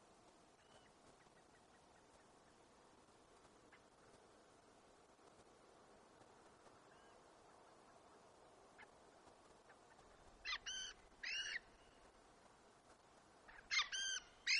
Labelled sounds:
White-tailed Ptarmigan (Lagopus leucura)